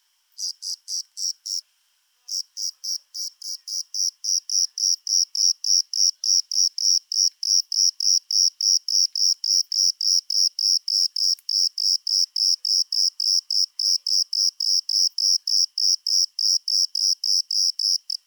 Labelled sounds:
Eumodicogryllus bordigalensis
- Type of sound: calling song
- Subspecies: bordigalensis
- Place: Arrondissement de Gourdon (near Gramat), Lot, Occitanie, France
- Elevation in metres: 300
- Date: 2022-08-15 18:00